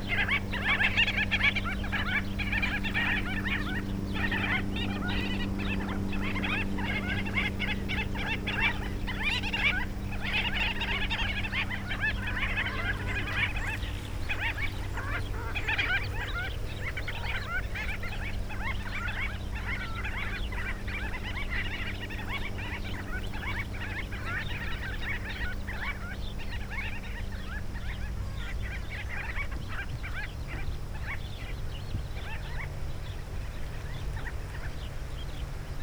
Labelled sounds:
Gull-billed Tern (Gelochelidon nilotica)